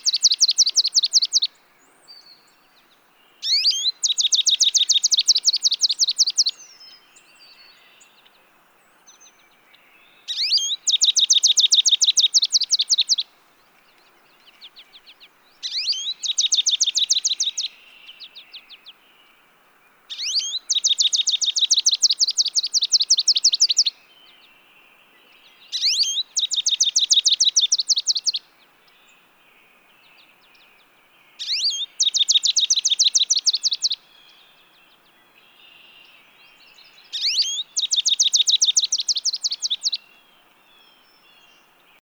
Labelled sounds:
American Goldfinch (Spinus tristis)